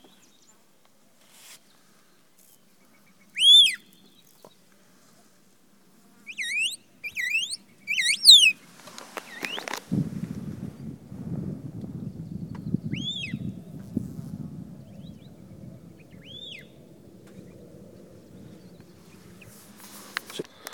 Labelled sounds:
Tristram's Starling (Onychognathus tristramii)
- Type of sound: call
- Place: Oman, Ayn Athum
- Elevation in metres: 280
- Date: 2022-03-11 07:15